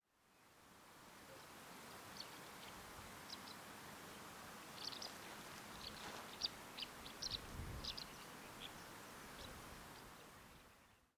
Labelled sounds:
Greater Short-toed Lark (Calandrella brachydactyla)
- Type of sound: flight call
- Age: adult
- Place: Sentina Natural Regional Reserve, San Benedetto del Tronto, AP, Italy
- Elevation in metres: 0
- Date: 2024-04-28 12:00
- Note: SNR 21dB (ISO/ITU) Six individuals feeding in open field